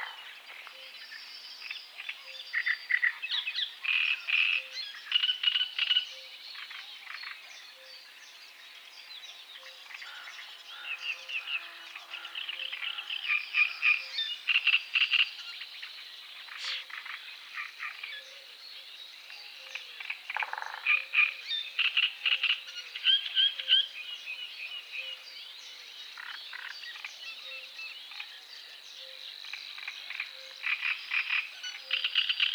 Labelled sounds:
Great Reed Warbler (Acrocephalus arundinaceus)